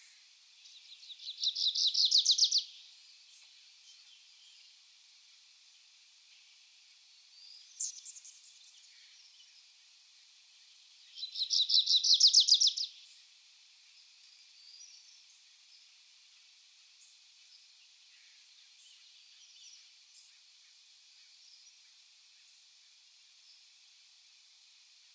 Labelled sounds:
Grace's Warbler (Setophaga graciae)
- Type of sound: song